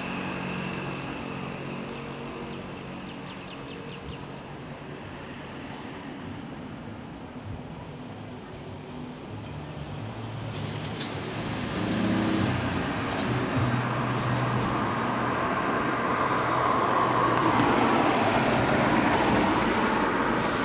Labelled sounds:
Common Myna (Acridotheres tristis)